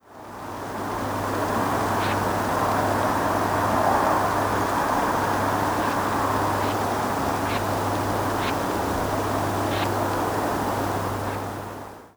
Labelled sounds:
Common Snipe (Gallinago gallinago)
- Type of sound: nocturnal flight call
- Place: Tartu, Tartu City, Tartu maakond, Estonia
- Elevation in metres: 70
- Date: 2019-10-21 22:00